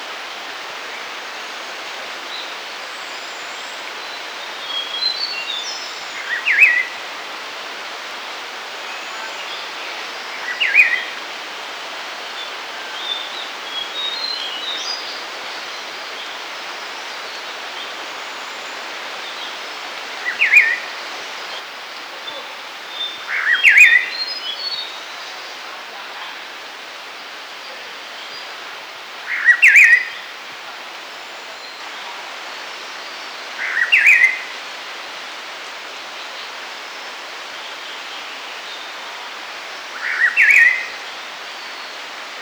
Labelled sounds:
Malayan Laughingthrush (Trochalopteron peninsulae)
- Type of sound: song